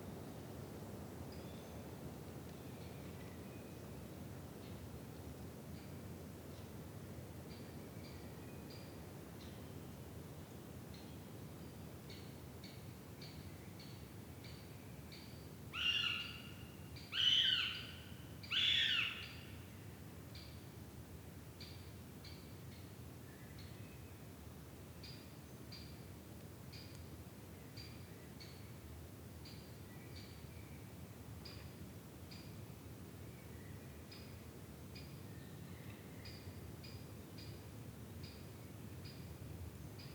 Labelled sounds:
Northern Goshawk (Accipiter gentilis)